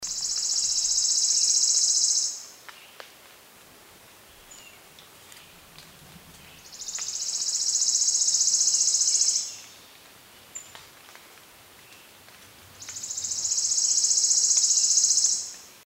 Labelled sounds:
Worm-eating Warbler (Helmitheros vermivorum)
- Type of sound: song
- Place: Schoolhouse Gap Trail, Great Smoky Mountains National Park, Tennessee, United States
- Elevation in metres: 500
- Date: 2012-05-23
- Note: active male on territory